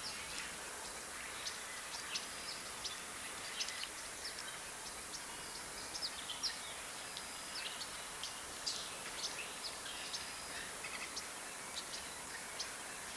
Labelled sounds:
American Kestrel (Falco sparverius)
- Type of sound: call